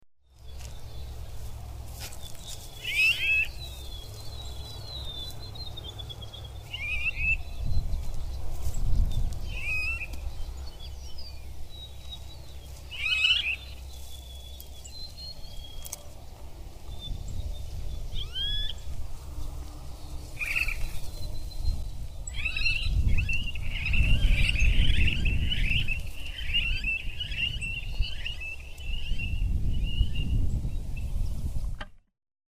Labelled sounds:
Smooth-billed Ani (Crotophaga ani)
- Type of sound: call, song
- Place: Quebrada la Honda, zona 3, Ibagué, Tolima, Colombia
- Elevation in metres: 850
- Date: 2017-07-21 09:25
- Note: En linea de matorral entre cultivos de arroz